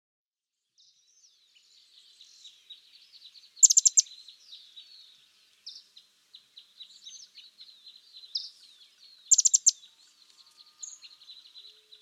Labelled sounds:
White-bellied Tyrannulet (Serpophaga munda)
- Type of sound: song
- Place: North of Cafayate, Salta, Argentina
- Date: 2013-10-14 09:00
- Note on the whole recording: 90% ID certainty